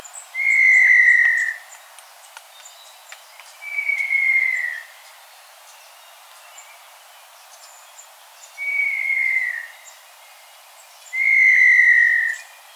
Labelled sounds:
Montezuma Quail (Cyrtonyx montezumae)
- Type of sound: call
- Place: Barranca Rancho Liebre, Sinaloa, Mexico
- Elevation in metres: 3000
- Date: 2005-03-21 18:30
- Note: Calling from ground about 20 minutes after we flushed a covey of three. Two birds audible on cut, possibly calling back and forth in order to reunite